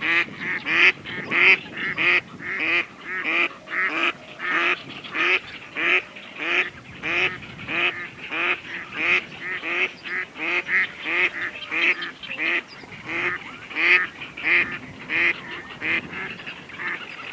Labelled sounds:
Eastern Spot-billed Duck (Anas zonorhyncha)
- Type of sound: call